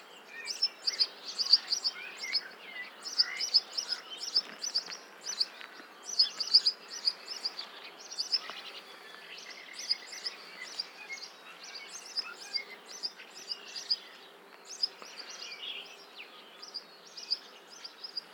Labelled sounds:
House Sparrow (Passer domesticus)
- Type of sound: song